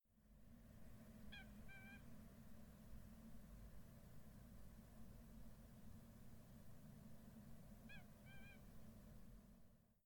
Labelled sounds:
Eurasian Coot (Fulica atra)
- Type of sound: nocturnal flight call
- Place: Chesterton, Cambridge, United Kingdom
- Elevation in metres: 10
- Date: 2017-04-04 23:49